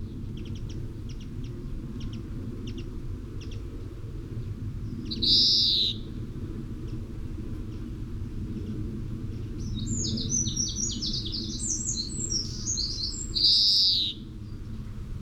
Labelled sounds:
European Greenfinch (Chloris chloris)
- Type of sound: call